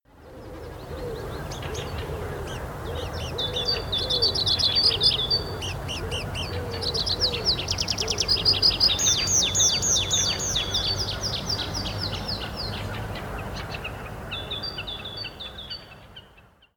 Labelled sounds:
Tree Pipit (Anthus trivialis)
- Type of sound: flight call, song
- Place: Ruotila, Kouvola, Kymenlaakso, Finland
- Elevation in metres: 40
- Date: 2017-05-13 05:45